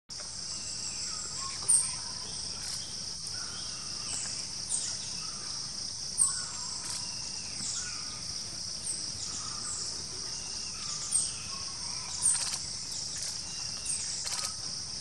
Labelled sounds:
Sri Lanka Thrush (Zoothera imbricata)
- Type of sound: call
- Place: Sinharaja Rainforest, Sri Lanka
- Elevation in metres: 460
- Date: 2017-07-21 08:00
- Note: Bird was perched in a tree. No modification. In dense dark forest